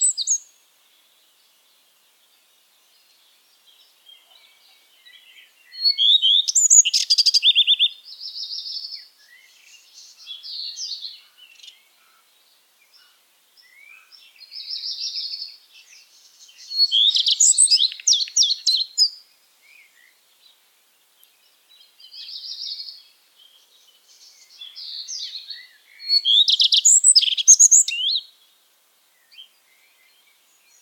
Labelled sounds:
Common Redstart (Phoenicurus phoenicurus)
- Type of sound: song